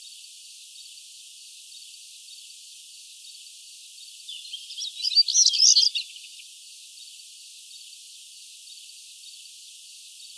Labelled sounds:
European Stonechat (Saxicola rubicola)
- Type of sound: song